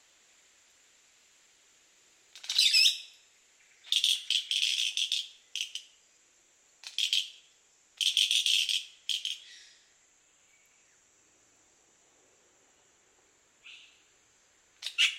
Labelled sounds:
Tooth-billed Bowerbird (Scenopoeetes dentirostris)
- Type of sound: song